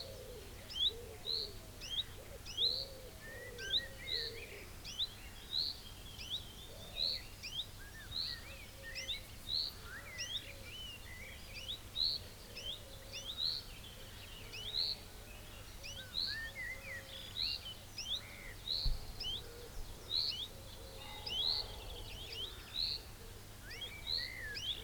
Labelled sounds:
Common Chiffchaff (Phylloscopus collybita)